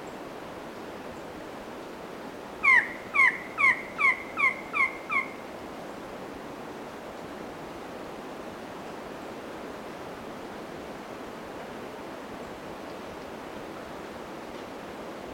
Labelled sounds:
Uniform Antshrike (Thamnophilus unicolor)
- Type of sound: song